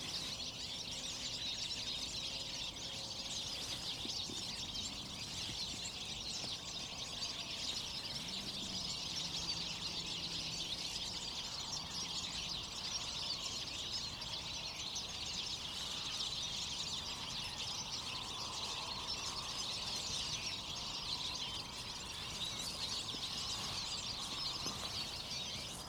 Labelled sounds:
European Goldfinch (Carduelis carduelis)
- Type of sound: call